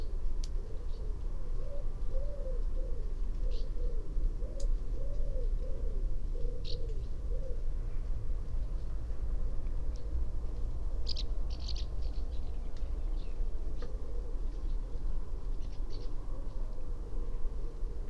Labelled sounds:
Common House Martin (Delichon urbicum)
- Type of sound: call, flight call
- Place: Copper Lane, Meath, County Meath, Ireland
- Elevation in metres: 90
- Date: 2023-07-09 21:30